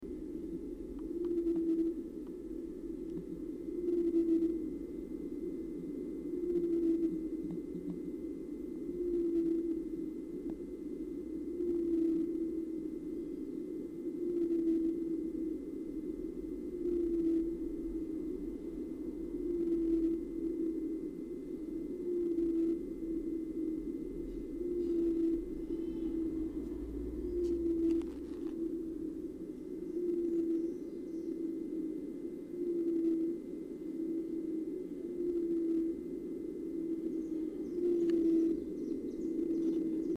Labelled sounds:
Ruddy Quail-Dove (Geotrygon montana)
- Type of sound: song
- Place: Gleba maior Reserva Biológica Estadual do Sassafrás, Doutor Pedrinho, Santa Catarina, Brazil
- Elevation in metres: 940
- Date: 2008-11-04
- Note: Heavily filtered